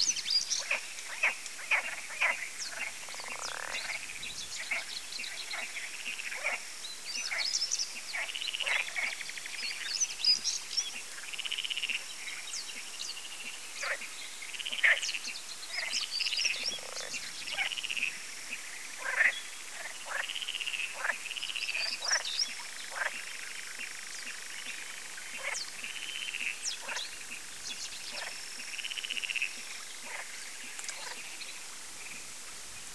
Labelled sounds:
European Stonechat (Saxicola rubicola)